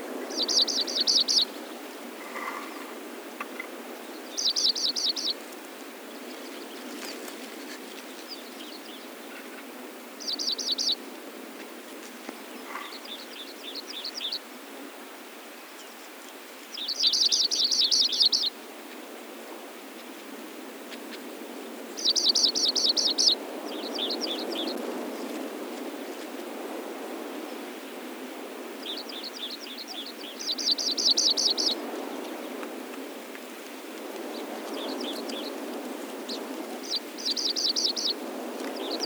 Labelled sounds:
Richard's Pipit (Anthus richardi)
- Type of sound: song